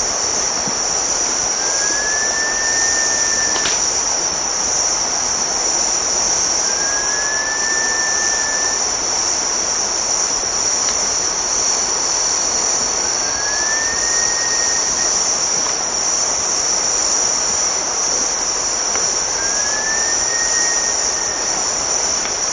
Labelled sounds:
Green-backed Kingfisher (Actenoides monachus)